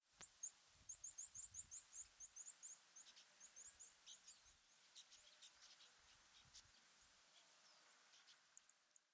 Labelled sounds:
Red-cheeked Cordon-bleu (Uraeginthus bengalus)
- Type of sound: call
- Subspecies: bengalus
- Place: Parc national de Bamako, Mali
- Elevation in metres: 360
- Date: 2015-04-11 09:30